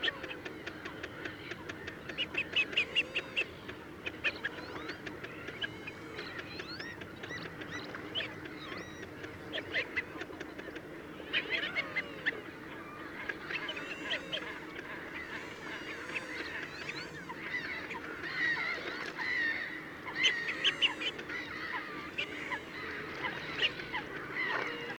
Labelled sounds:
Common Pochard (Aythya ferina)
- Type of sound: display